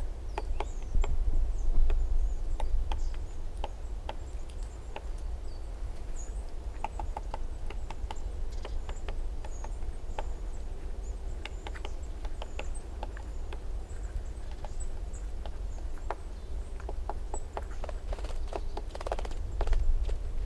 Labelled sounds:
Great Spotted Woodpecker (Dendrocopos major)